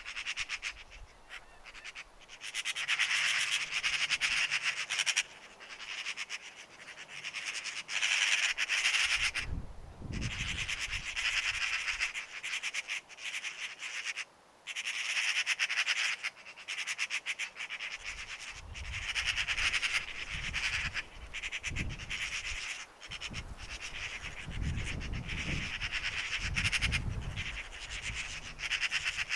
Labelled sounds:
Eurasian Magpie (Pica pica)
- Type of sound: call